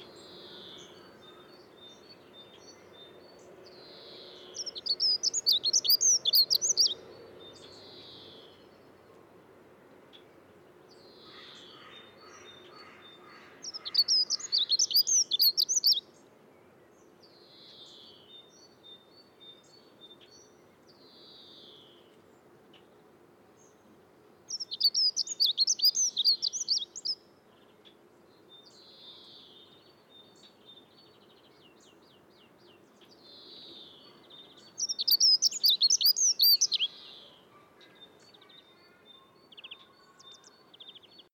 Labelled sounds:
Dunnock (Prunella modularis)
- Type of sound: song